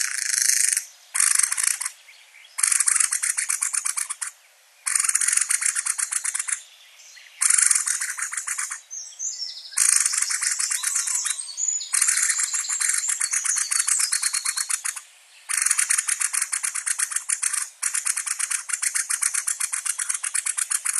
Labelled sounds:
Mistle Thrush (Turdus viscivorus)
- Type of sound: alarm call